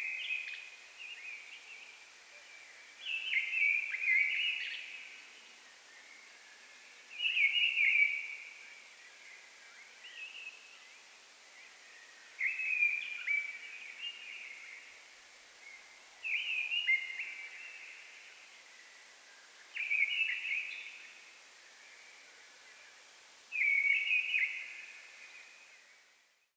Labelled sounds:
Mistle Thrush (Turdus viscivorus)
- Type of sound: song